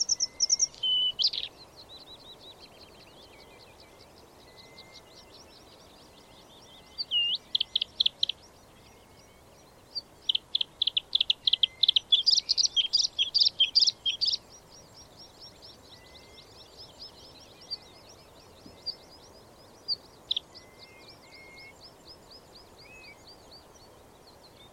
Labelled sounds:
Bluethroat (Luscinia svecica)
- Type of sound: song